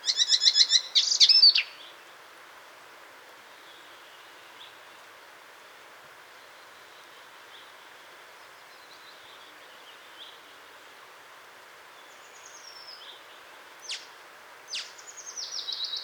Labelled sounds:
Icterine Warbler (Hippolais icterina)
- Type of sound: song